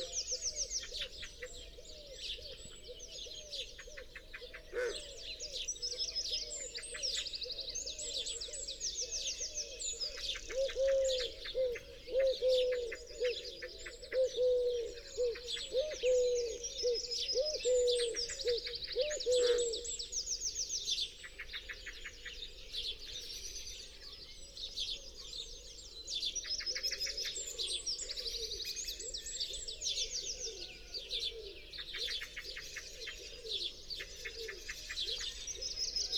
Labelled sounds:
Eurasian Collared Dove (Streptopelia decaocto)
- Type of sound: call